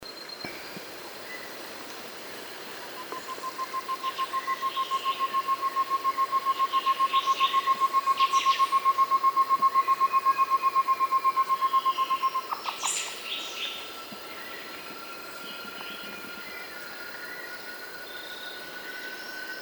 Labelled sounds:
Short-tailed Antthrush (Chamaeza campanisona)
- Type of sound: song
- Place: Intervales State Park. Carmo road, Brazil
- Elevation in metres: 900
- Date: 2004-04-07 07:51